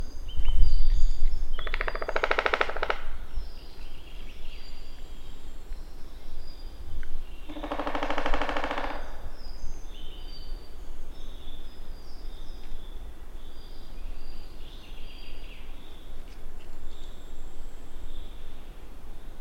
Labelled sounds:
Eurasian Three-toed Woodpecker (Picoides tridactylus)
- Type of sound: drumming
- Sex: female, male
- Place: Gmina Komańcza, sanocki, Województwo podkarpackie, Poland
- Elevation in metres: 650
- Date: 2018-05-02 12:45
- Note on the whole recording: female foraging and drumming at 0:02, 0:24 and 0:45, male 0:07